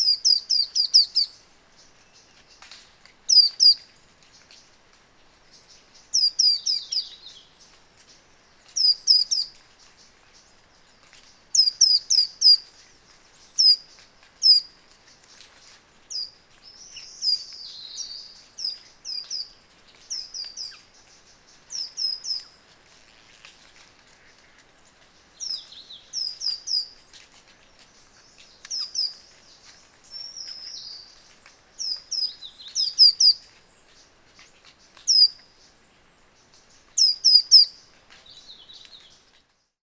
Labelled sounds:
White-browed Fulvetta (Fulvetta vinipectus)
- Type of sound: call